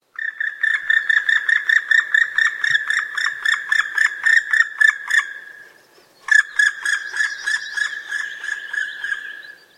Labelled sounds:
Black Woodpecker (Dryocopus martius)
- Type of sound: call
- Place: Appuljärvi, Vehmaa, Vakka-Suomi, Finland
- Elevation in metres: 30
- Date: 2008-07-04 07:00